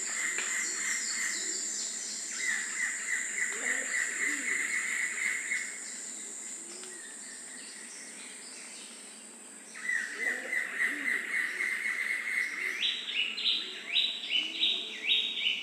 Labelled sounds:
Buff-breasted Paradise Kingfisher (Tanysiptera sylvia)
- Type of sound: song